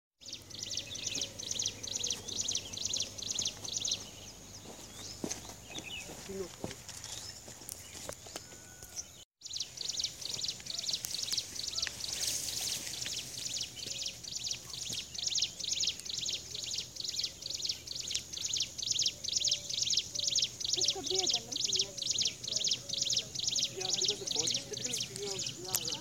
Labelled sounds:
Jungle Prinia (Prinia sylvatica)
- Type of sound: song
- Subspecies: gangetica
- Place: Sikanderpur Khurd, Lucknow, Uttar Pradesh, India
- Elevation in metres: 120
- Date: 2015-08-09 06:35